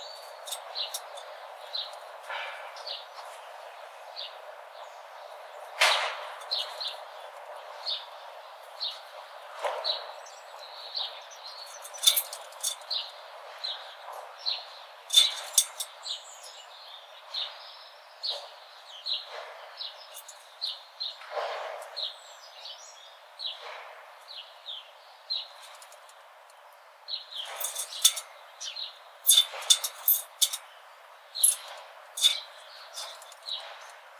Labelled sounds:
House Sparrow (Passer domesticus)